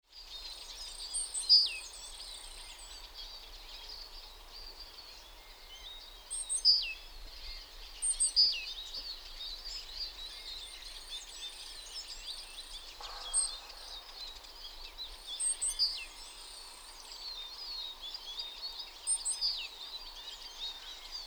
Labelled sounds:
Coal Tit (Periparus ater)
- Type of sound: call
- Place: Gmina Lipowiec Kościelny, mławski, mazowieckie, Poland
- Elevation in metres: 170
- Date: 2017-03-13 12:00